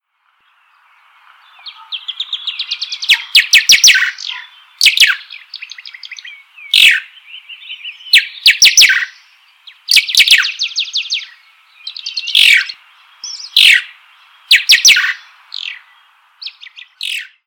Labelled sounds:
White-browed Sparrow-Weaver (Plocepasser mahali)
- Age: adult
- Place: City of Matlosana (near Klerksdorp), Southern DC, North West, South Africa
- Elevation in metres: 1300
- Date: 2019-12-16 04:00